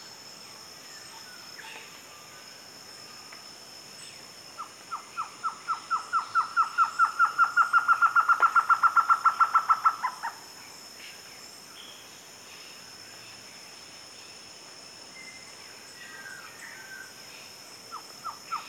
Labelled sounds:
Baird's Trogon (Trogon bairdii)
- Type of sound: song